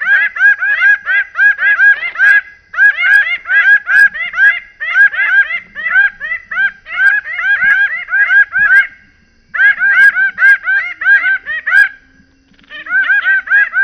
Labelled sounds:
Red Bird-of-paradise (Paradisaea rubra)
- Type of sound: song